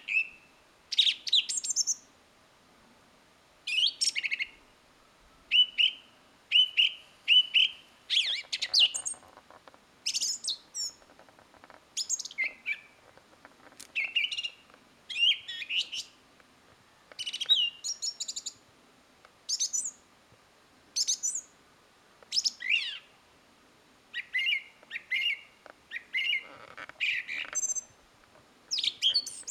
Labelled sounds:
Song Thrush (Turdus philomelos)
- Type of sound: song